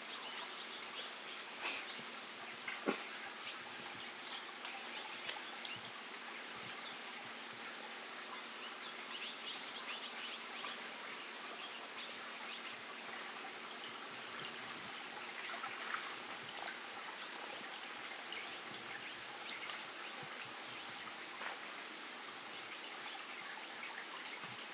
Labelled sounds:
Brown Creeper (Certhia americana)